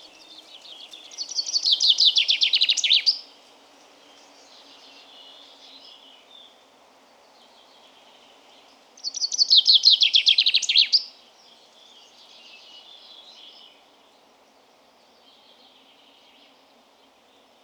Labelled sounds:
Common Chaffinch (Fringilla coelebs)
- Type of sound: song